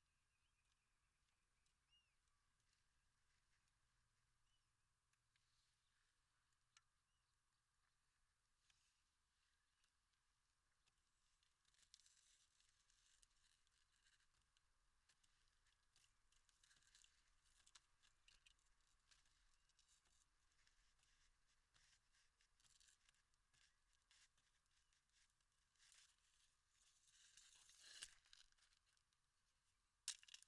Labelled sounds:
Audubon's Warbler (Setophaga auduboni)
- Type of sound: call